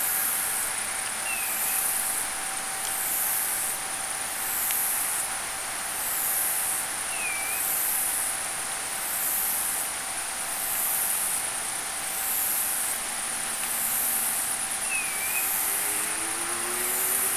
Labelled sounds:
Grey Plover (Pluvialis squatarola)
- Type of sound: nocturnal flight call
- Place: Saint-Vincent-sur-Jard, Vendée, Pays de la Loire, France
- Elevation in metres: 10
- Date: 2020-08-27 23:39